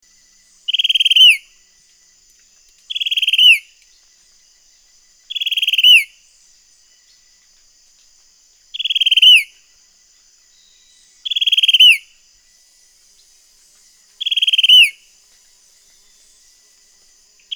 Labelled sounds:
Spot-winged Antshrike (Pygiptila stellaris)
- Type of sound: song
- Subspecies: occipitalis
- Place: Mitu, Vaupes, Colombia
- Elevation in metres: 190
- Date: 2011-06-08 09:30